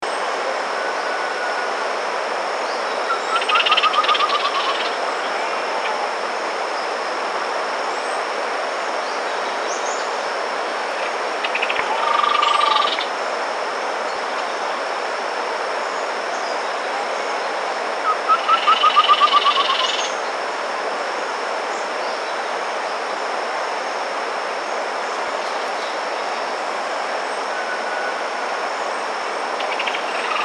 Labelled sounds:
Crescent-chested Babbler (Cyanoderma melanothorax)
- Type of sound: song
- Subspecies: melanothorax
- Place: Gunung Halimun National Park, Java, Indonesia
- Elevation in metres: 1000
- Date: 2012-11-03